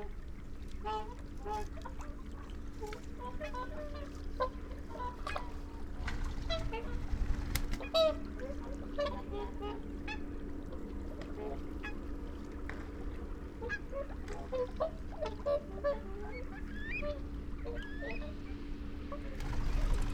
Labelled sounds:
Whooper Swan (Cygnus cygnus)